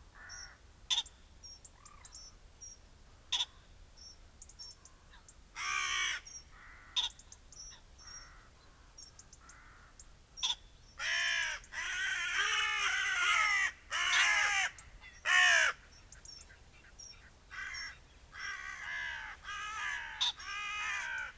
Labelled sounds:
Carrion Crow (Corvus corone)